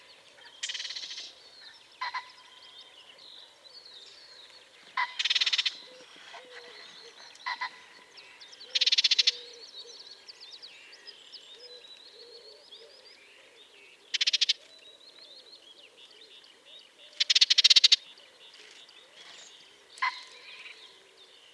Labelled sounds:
Melodious Warbler (Hippolais polyglotta)
- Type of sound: alarm call, call, rattle
- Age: juvenile
- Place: Moisson, Yvelines, Île-de-France, France
- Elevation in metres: 30
- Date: 2019-07-13 07:00